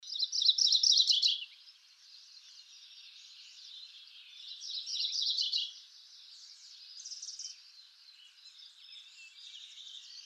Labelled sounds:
MacGillivray's Warbler (Geothlypis tolmiei)
- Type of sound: song
- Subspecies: monticola
- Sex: male
- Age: adult
- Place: Kingston Canyon, Toiyabe Range, Nevada, United States
- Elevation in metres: 2100
- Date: 2018-06-06 05:15
- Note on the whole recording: not seen; individuals numbers 4 and 5 recorded this morning